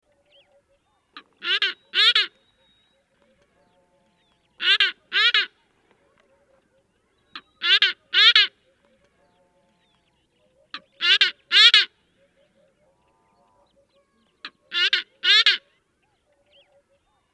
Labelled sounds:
White-bellied Bustard (Eupodotis senegalensis)
- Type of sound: song
- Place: Soda Plain, Ethiopia
- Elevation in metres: 1500
- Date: 2015-01-06 07:20
- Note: natural vocalization; song from a male bird in brushy savanna